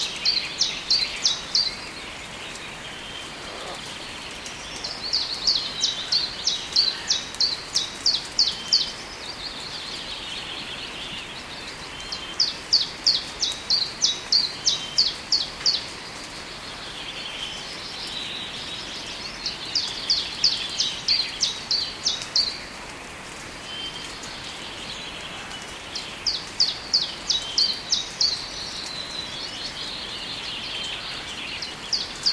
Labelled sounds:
Common Chiffchaff (Phylloscopus collybita)
- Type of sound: song